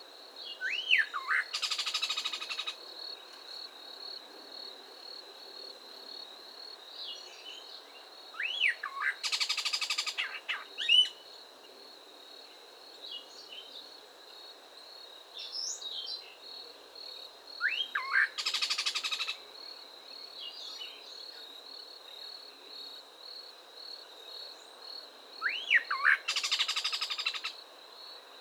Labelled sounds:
Blue Mockingbird (Melanotis caerulescens)
- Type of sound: song